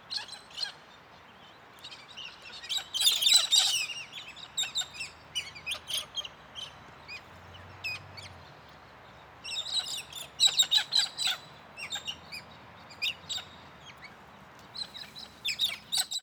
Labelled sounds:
Galah (Eolophus roseicapilla)
- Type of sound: call